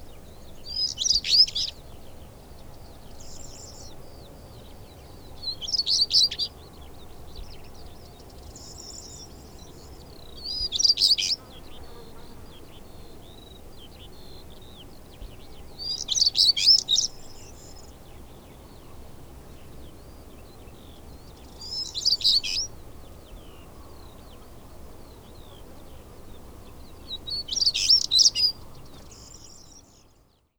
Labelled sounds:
European Stonechat (Saxicola rubicola)
- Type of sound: song